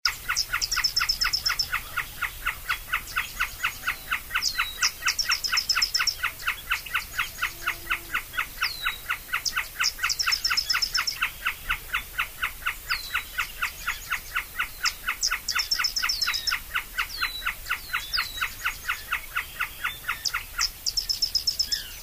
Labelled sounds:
Wilson's Snipe (Gallinago delicata)
- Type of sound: call
- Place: Sasman No. 336 (near Margo), Division No. 10, Saskatchewan, Canada
- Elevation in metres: 550
- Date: 2013-07-09 05:00